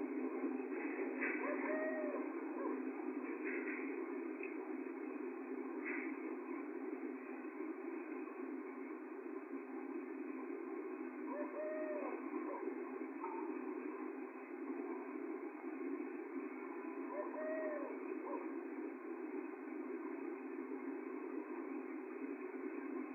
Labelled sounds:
Eurasian Collared Dove (Streptopelia decaocto)
- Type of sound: song